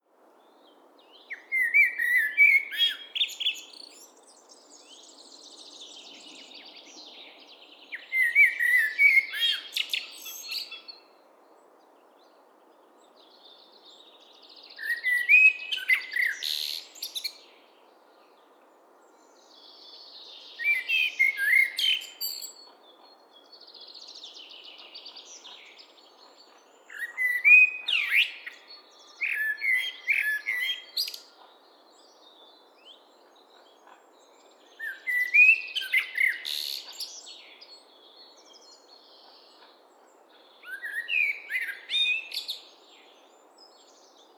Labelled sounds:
Common Blackbird (Turdus merula)
- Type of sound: song
- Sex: male
- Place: Kreisfreie Stadt Frankfurt am Main (near Frankfurt am Main), Darmstadt, Hessen, Germany
- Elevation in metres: 150
- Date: 2021-05-07 20:00